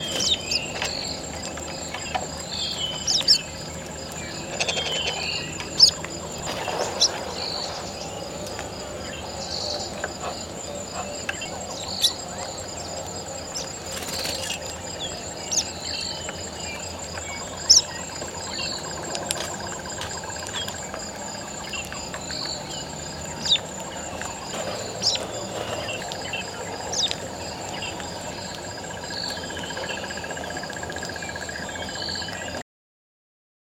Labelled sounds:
Cut-throat Finch (Amadina fasciata)
- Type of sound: call
- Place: Hoedspruit, South Africa
- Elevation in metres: 550
- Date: 2021-02-04 06:30
- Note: Male and female Cut-throat Finch calling while waiting for access to seed tray. Southern Red-billed Hornbill making chattering sound